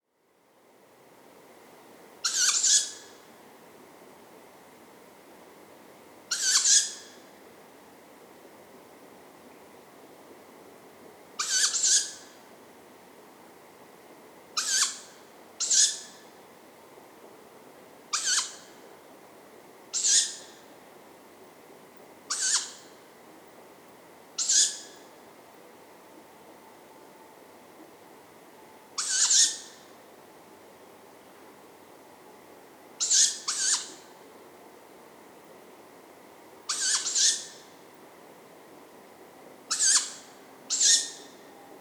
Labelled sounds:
Tawny Owl (Strix aluco)
- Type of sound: begging call
- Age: juvenile
- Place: Gmina Wyry (near Wyry), Powiat mikołowski, Śląskie, Poland
- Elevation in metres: 260
- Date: 2021-05-19 21:35
- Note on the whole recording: The same birds as XC649889. Mixed forest, ME 66, Tascam DR-100 MK III